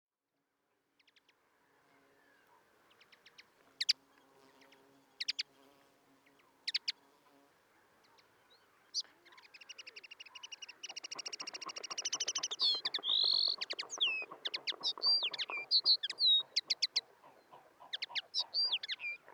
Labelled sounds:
Common Linnet (Linaria cannabina)
- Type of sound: call, song
- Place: Hornborgasjön, Västra Götaland, Sweden
- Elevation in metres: 120
- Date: 2017-05-02 17:14